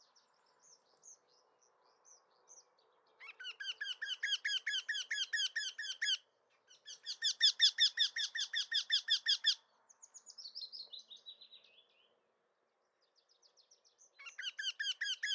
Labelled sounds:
Eurasian Wryneck (Jynx torquilla)